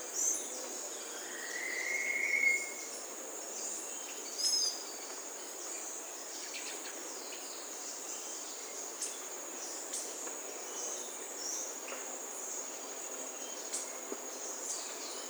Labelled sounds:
Scarlet-rumped Cacique (Cacicus microrhynchus)